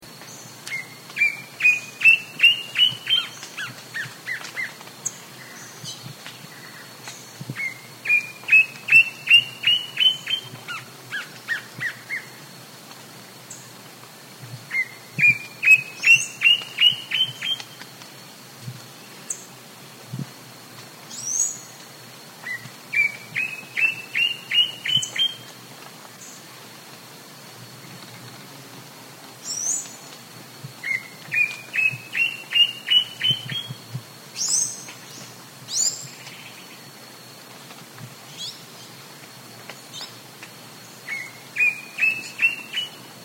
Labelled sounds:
Black Antbird (Cercomacroides serva)
- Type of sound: duet, song
- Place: Cerro Asunta Pata, La Paz, Bolivia
- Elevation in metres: 850
- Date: 1997-06-02 7:10
- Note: A pair. In roadside scrub. At 1150 m